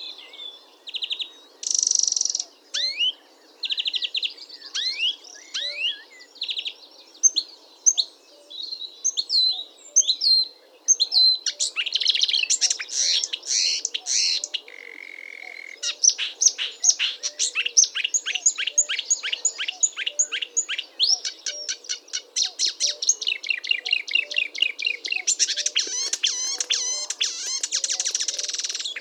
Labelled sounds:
Marsh Warbler (Acrocephalus palustris)
- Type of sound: song